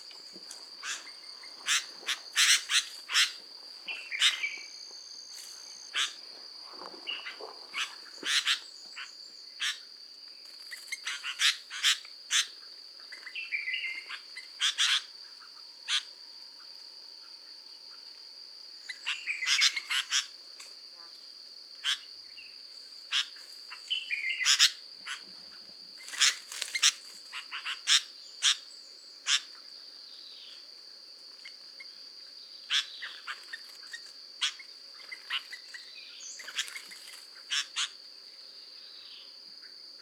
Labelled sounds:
Sooty-headed Bulbul (Pycnonotus aurigaster)
- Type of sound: call